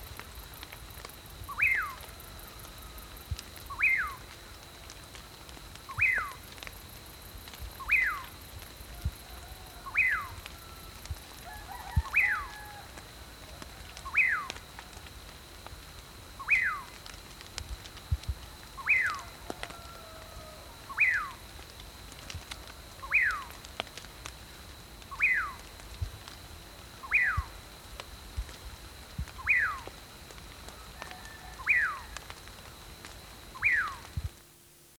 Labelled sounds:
Pauraque (Nyctidromus albicollis)
- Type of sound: song